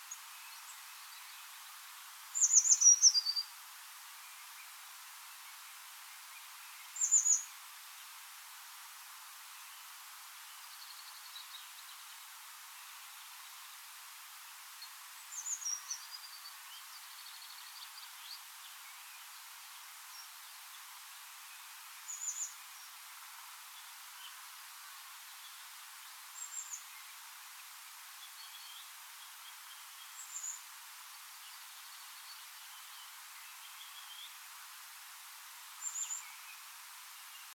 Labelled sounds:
Eurasian Blue Tit (Cyanistes caeruleus)